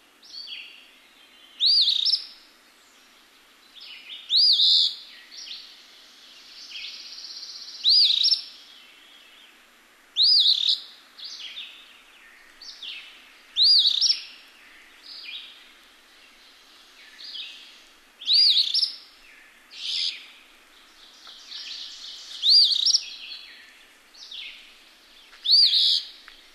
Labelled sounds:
Eastern Phoebe (Sayornis phoebe)
- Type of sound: song